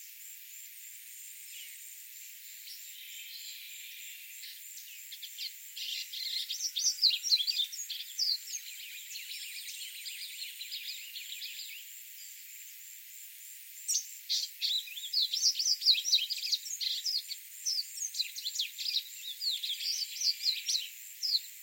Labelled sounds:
Yellow-bellied Seedeater (Sporophila nigricollis)
- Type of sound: song